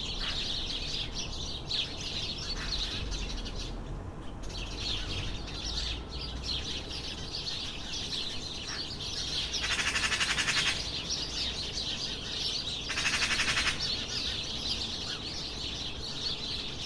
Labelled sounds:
Eurasian Magpie (Pica pica)
- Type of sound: call